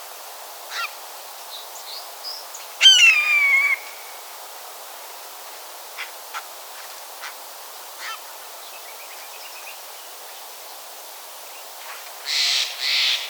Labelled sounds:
Steller's Jay (Cyanocitta stelleri)